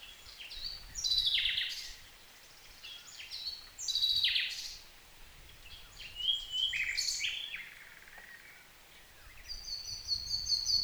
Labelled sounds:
Common Nightingale (Luscinia megarhynchos)
- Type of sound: song